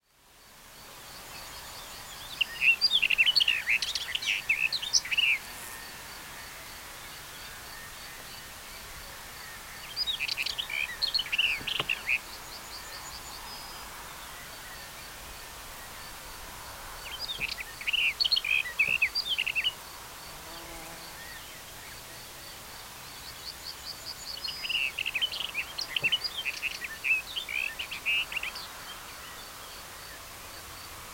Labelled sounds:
Barred Warbler (Curruca nisoria)
- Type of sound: song
- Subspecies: nisoria
- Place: Pouzdřany, Břeclav District, South Moravian Region, Czech Republic
- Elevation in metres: 280
- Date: 2016-05-20 13:00